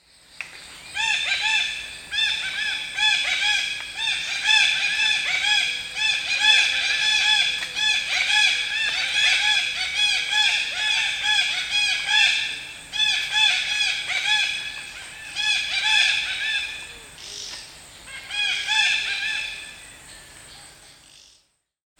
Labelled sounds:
Red-breasted Parakeet (Psittacula alexandri)
- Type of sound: call
- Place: Huai Kha Khaeng Wildlife Sanctuary, Amphoe Mae Poen, Chang Wat Nakhon Sawan, Thailand
- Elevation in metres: 220
- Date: 2014-12-07 16:30